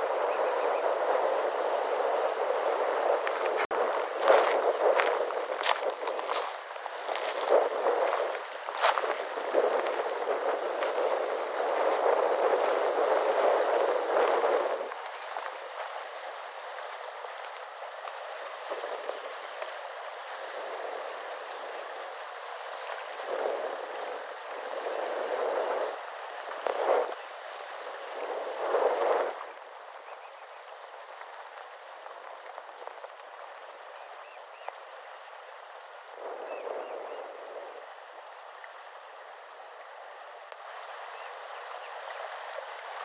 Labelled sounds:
Mute Swan (Cygnus olor)
- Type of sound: call